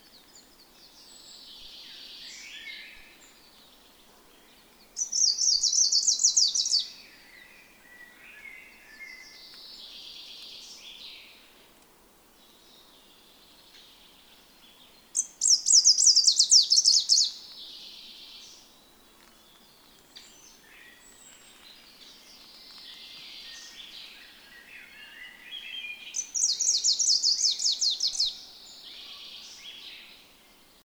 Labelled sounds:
Greenish Warbler (Phylloscopus trochiloides)
- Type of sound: song